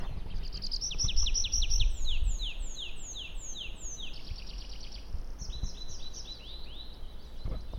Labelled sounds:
Tree Pipit (Anthus trivialis)
- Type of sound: song
- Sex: male
- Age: adult
- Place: Nienburg/Weser (near Binnen), Detmold, Lower Saxony, Germany
- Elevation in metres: 60
- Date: 2022-04-30 14:30